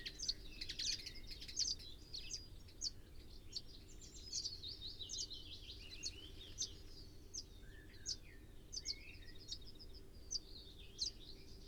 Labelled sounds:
Common Linnet (Linaria cannabina)
- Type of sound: call